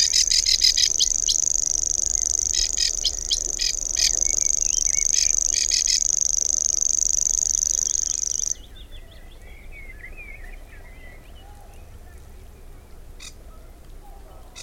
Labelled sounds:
Sedge Warbler (Acrocephalus schoenobaenus)
- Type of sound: song